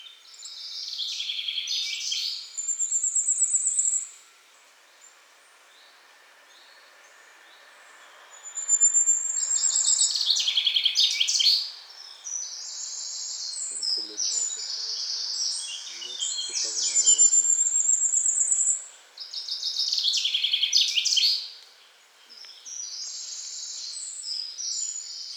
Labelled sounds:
Common Firecrest (Regulus ignicapilla)
- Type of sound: call, song
- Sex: male
- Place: Ville-d'Avray, Hauts-de-Seine, Île-de-France, France
- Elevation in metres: 150
- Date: 2019-05-18 13:00